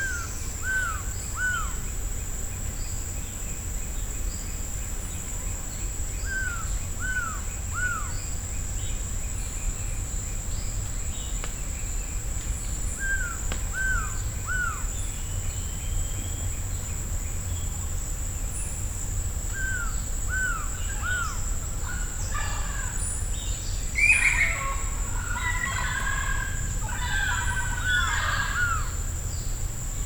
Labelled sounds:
Black-throated Trogon (Trogon rufus)
- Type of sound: song